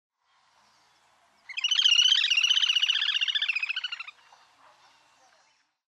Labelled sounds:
Little Grebe (Tachybaptus ruficollis)
- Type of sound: call
- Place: Lake Awassa, Ethiopia
- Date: 2015-12-17 8:00